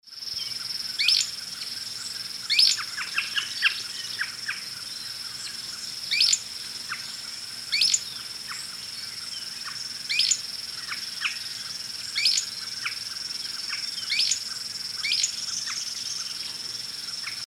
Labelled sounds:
Tufted Tit-Tyrant (Anairetes parulus)
- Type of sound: dawn song
- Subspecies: aequatorialis
- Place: Pichincha: Laguna Negra, Mojanda Mts., Ecuador
- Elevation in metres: 3400
- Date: 1992-12-06 06:30